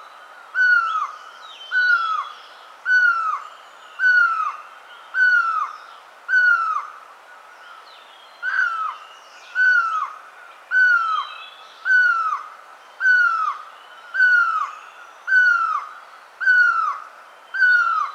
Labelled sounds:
Great Barbet (Psilopogon virens)
- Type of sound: song